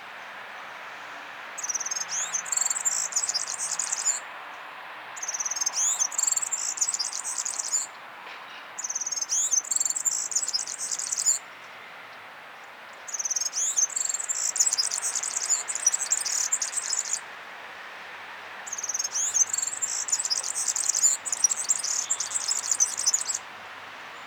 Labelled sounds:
European Serin (Serinus serinus)
- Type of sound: song